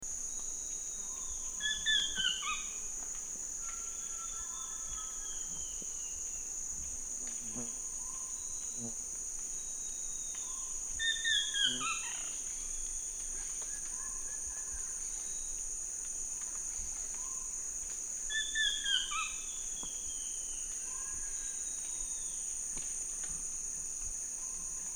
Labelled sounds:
Buff-throated Foliage-gleaner (Automolus ochrolaemus)
- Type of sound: song
- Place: Parque estadual Chandless, State of Acre, Brazil
- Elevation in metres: 180
- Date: 2019-05-09 17:00